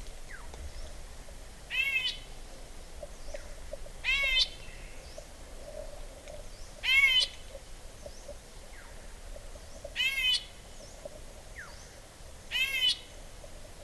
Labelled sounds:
Grey-eyed Bulbul (Iole propinqua)
- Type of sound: call